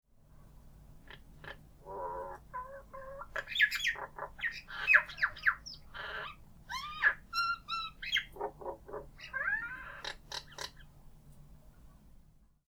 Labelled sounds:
Common Myna (Acridotheres tristis)
- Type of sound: call
- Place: Earlwood, Canterbury City Council, New South Wales, Australia
- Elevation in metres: 0
- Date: 2015-02-09 14:00